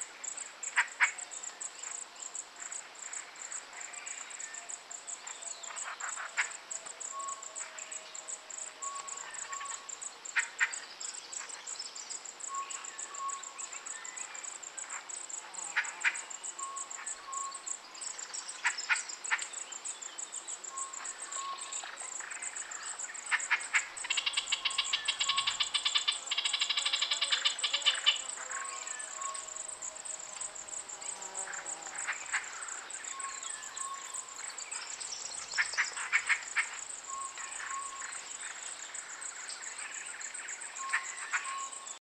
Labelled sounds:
Northern Brownbul (Phyllastrephus strepitans)
- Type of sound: call
- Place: Arabuko-Sokoke Forest, Kenya
- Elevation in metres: 60
- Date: 2018-12-04 10:07